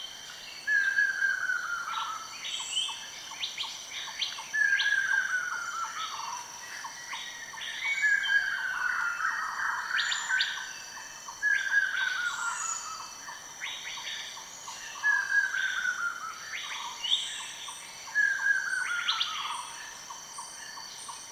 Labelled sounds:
Diard's Trogon (Harpactes diardii)
- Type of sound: song
- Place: Taman Negara NP (near Kuala Tahan), Pahang, Malaysia Pennisular, Malaysia
- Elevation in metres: 90
- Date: 2020-02-16 19:00